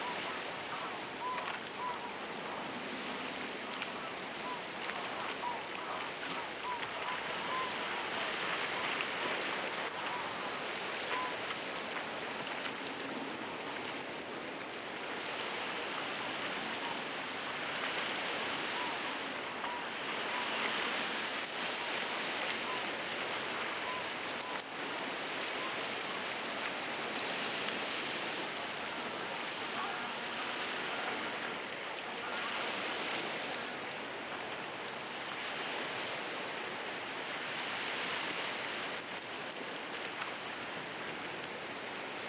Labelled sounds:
European Robin (Erithacus rubecula)
- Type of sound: call
- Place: Rheindelta: Neuer Rhein Mündung, Hard, Vorarlberg, Austria
- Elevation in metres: 400
- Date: 2021-03-12 12:00
- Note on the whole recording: from recording unattended for a few minutes, windy